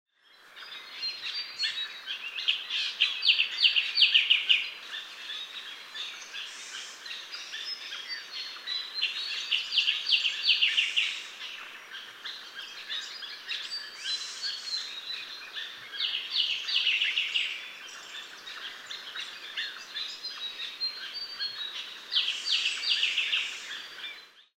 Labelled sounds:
Bronzed Drongo (Dicrurus aeneus)
- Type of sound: song
- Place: Sattal, Nainital, Uttarakhand, India
- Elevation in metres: 1300
- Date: 2019-04-14 5:30